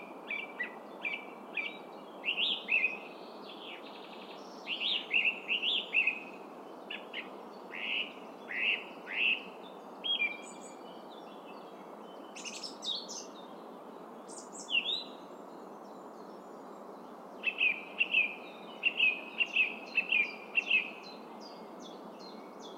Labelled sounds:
Song Thrush (Turdus philomelos)
- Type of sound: song